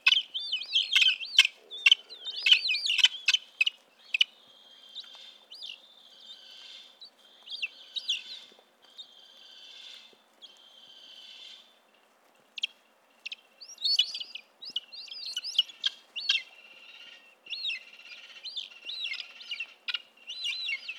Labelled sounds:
Vulturine Guineafowl (Acryllium vulturinum)
- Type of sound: call
- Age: adult
- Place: Mpala Research Centre, Kenya
- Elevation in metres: 1700
- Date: 2022-08-26 16:30